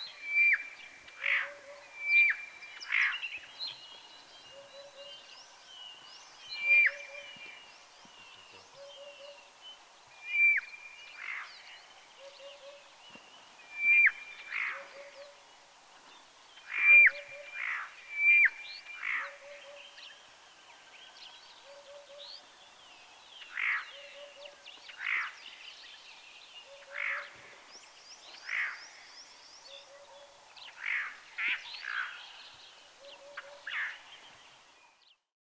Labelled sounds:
White-tailed Shrike (Lanioturdus torquatus)
- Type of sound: song